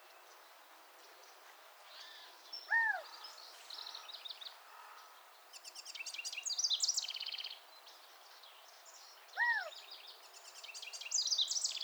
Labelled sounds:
California Quail (Callipepla californica)
- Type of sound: call